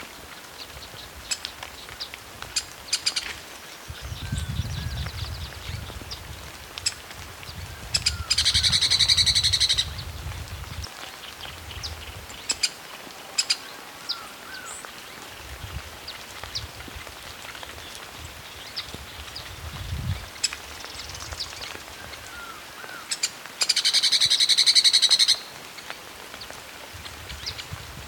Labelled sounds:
Smoky-brown Woodpecker (Leuconotopicus fumigatus)
- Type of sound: call
- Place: Amazonas: between Leimebamba and Abra Barro Negro, 3300 m, Peru
- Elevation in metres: 3300
- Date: 2013-08-14 08:00